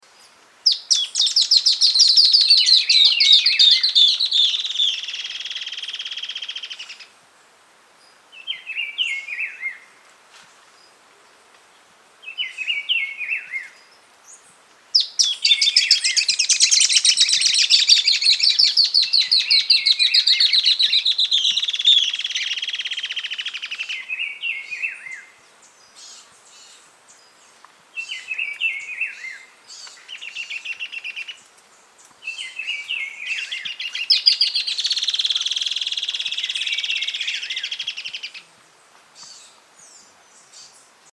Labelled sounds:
Coiba Spinetail (Cranioleuca dissita)
- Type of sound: song
- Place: Coiba Island, Panama
- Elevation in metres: 10
- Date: 2016-12-24